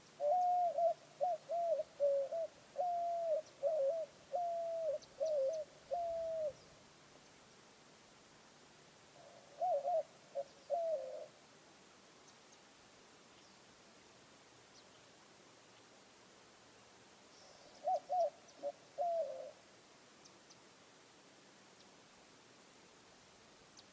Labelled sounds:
White-winged Dove (Zenaida asiatica)
- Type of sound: song